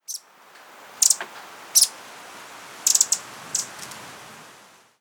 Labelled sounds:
Violet Sabrewing (Campylopterus hemileucurus)
- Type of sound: call
- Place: Hornito, Gualaca, Provincia de Chiriquí, Panama
- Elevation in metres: 1200
- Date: 2020-03-18 12:00